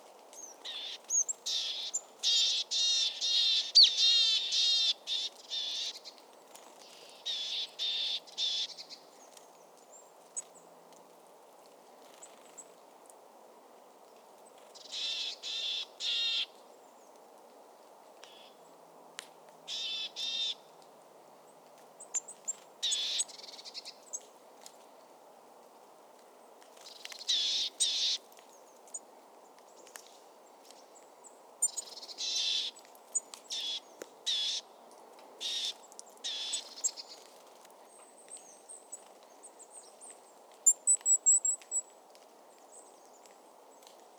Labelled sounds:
Willow Tit (Poecile montanus)
- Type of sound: call
- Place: Bäcksjön, Umeå, Västerbottens län, Sweden
- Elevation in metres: 70
- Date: 2018-10-22 08:00